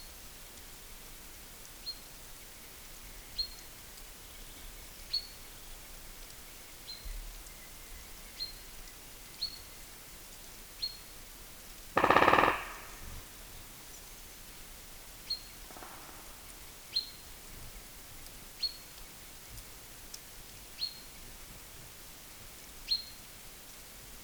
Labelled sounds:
Great Spotted Woodpecker (Dendrocopos major)
- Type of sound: drumming